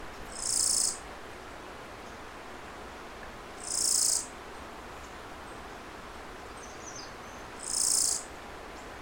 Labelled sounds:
Crescent-chested Warbler (Oreothlypis superciliosa)
- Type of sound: song
- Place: Senguio, Michoacán, Mexico
- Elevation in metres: 2500
- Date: 2019-03-08 10:00